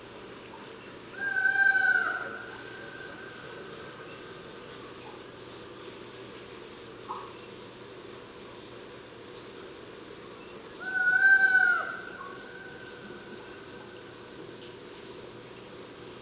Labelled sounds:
Brown Wood Owl (Strix leptogrammica)
- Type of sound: song
- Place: Lalashan, Taiwan
- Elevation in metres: 1400
- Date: 2021-04-07 02:00